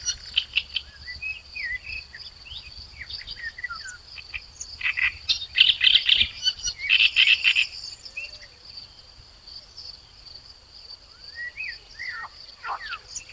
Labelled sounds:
Great Reed Warbler (Acrocephalus arundinaceus)
- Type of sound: song